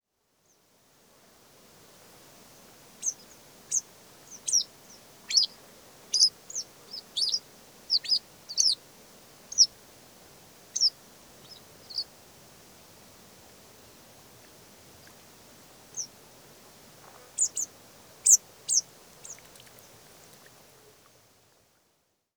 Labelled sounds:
Eastern Yellow Wagtail (Motacilla tschutschensis)
- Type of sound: call, flight call
- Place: Jiuduansha Wetland National Nature Reserve, Shanghai, China
- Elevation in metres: 0
- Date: 2023-09-08 08:21